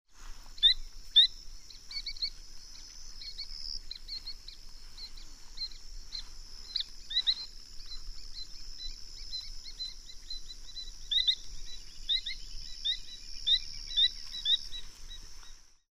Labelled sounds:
Madagascar Flufftail (Sarothrura insularis)
- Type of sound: song
- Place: Bemanevika, Mahajanga, Madagascar
- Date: 2012-10-06 17:00